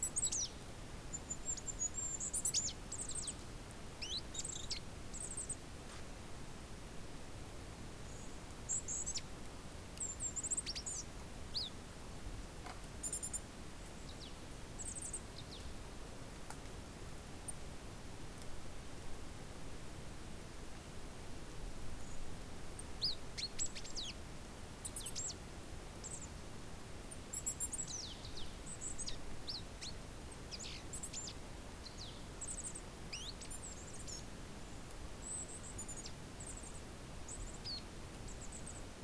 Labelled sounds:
Goldcrest (Regulus regulus)